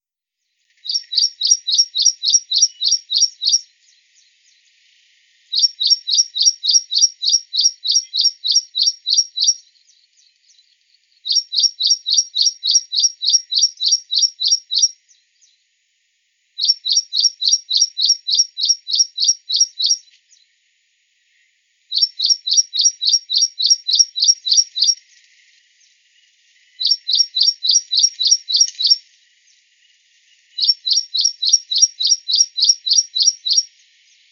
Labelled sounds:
Ashy Prinia (Prinia socialis)
- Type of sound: call
- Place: Ernakulam, Ernakulam, Kerala, India
- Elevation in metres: 0
- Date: 2018-10-14 09:00
- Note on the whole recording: keep on calling from a 15 feet high mangrove tree